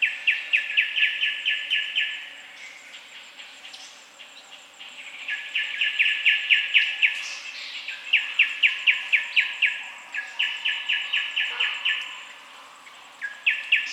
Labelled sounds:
Pin-striped Tit-Babbler (Mixornis gularis)